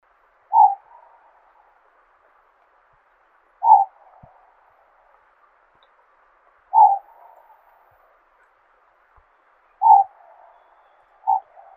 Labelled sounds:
Long-whiskered Owlet (Xenoglaux loweryi)
- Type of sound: song
- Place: ECOAN Lodge, Abra Patricia, Peru
- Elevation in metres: 2300
- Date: 2010-12-29